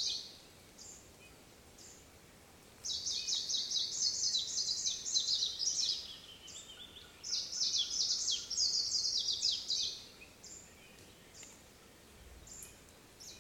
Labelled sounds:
Greenish Warbler (Phylloscopus trochiloides)
- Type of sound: song